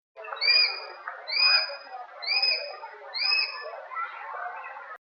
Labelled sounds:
Rufous-breasted Sparrowhawk (Accipiter rufiventris)
- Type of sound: call
- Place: Sabinyo Silverback Lodge, Kinigi, Rwanda
- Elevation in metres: 2550
- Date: 2010-10-29 08:10
- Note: juveniles calling - approximately month since they left the nest. Female still feeding them now and then